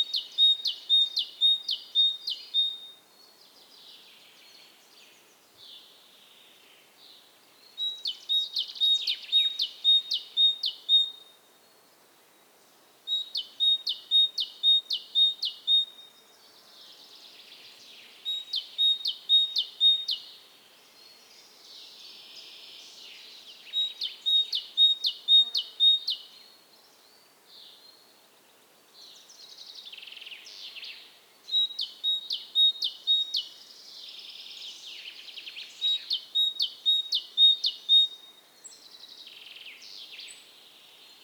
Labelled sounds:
Great Tit (Parus major)
- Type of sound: song